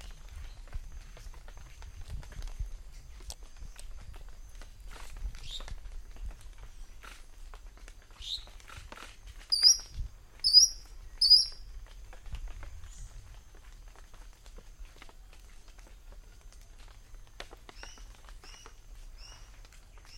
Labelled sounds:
Ochre-lored Flatbill (Tolmomyias flaviventris)